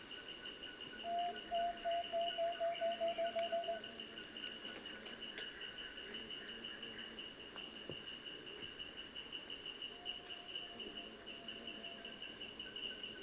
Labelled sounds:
Yellow-spotted Barbet (Buccanodon duchaillui)
- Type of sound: song